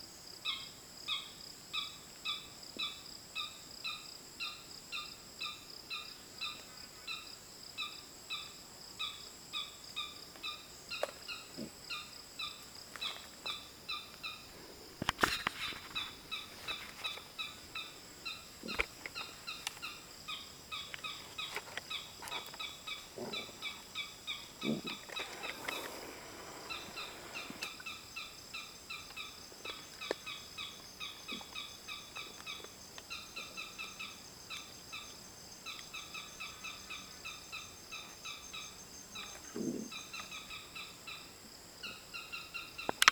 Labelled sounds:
Saffron-crested Tyrant-Manakin (Neopelma chrysocephalum)
- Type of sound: call